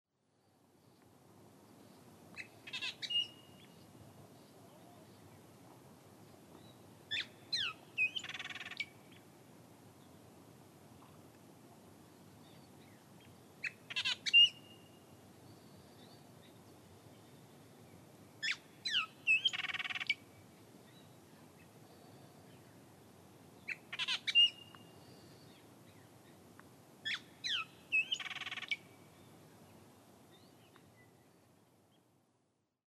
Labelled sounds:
Austral Blackbird (Curaeus curaeus)
- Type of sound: song
- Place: chile Estero el Arrayan-A
- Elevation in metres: 1180
- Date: 2007-09-01 10:00